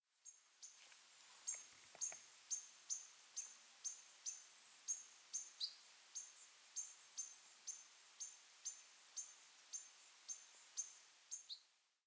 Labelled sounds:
European Goldfinch (Carduelis carduelis)
- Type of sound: alarm call, call
- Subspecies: carduelis
- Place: Driebergen-Rijsenburg, Utrechtse Heuvelrug, Utrecht, Netherlands
- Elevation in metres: 10
- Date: 2022-08-18 15:00
- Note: Ruis iets verwijderd, high-pass filter toegepast, iets versterkt